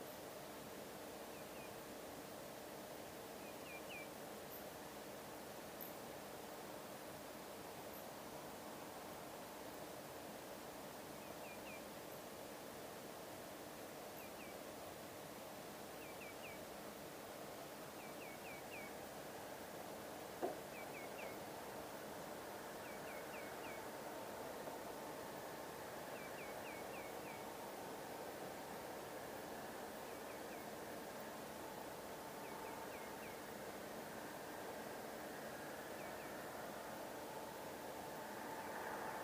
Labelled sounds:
Common Greenshank (Tringa nebularia)
- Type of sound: nocturnal flight call
- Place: Aarberg BE, Switzerland
- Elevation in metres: 440
- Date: 2023-09-07 02:00